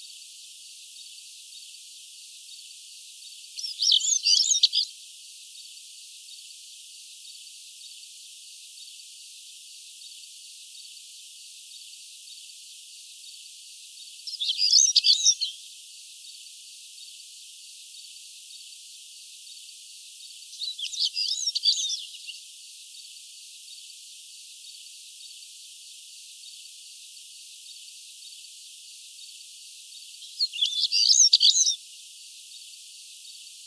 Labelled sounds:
European Stonechat (Saxicola rubicola)
- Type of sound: song